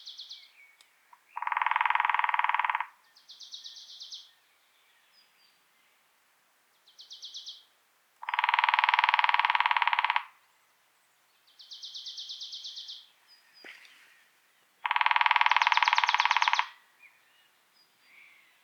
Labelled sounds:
Lesser Spotted Woodpecker (Dryobates minor)